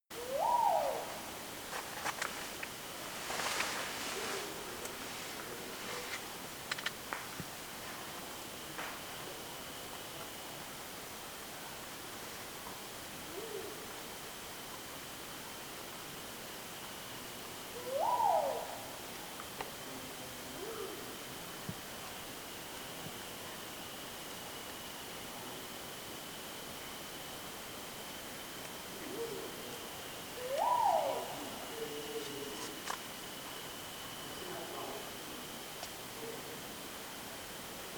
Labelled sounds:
African Wood Owl (Strix woodfordii)
- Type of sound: call
- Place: Dibililo camp, Mafwemiro forest, Mpwapwa, Dodoma Region, Tanzania
- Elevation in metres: 1972
- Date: 2019-06-09 20:03